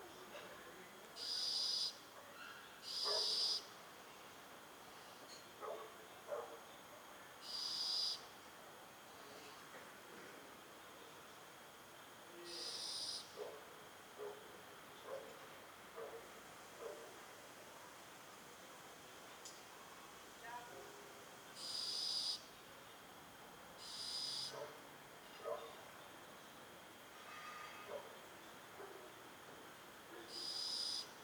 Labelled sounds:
Western Barn Owl (Tyto alba)